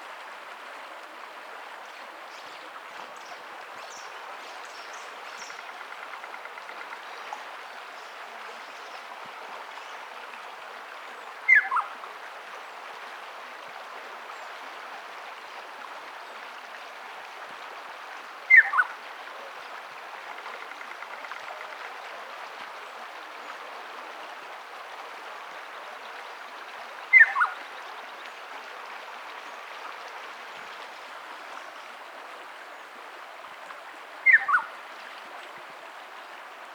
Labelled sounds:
Black-headed Oriole (Oriolus larvatus)
- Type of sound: song